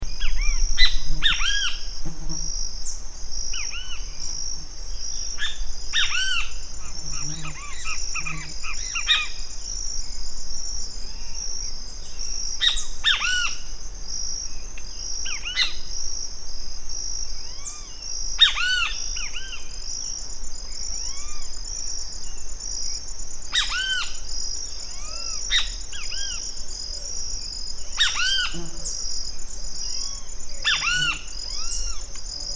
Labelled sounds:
Great Kiskadee (Pitangus sulphuratus)
- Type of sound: call, song
- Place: Reserva Ecológica de Guapi Açu (REGUA), RJ, Brazil
- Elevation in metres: 30
- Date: 2014-09-03 16:22
- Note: Natural song and calls from wetlands birds. Signal amplified a few dB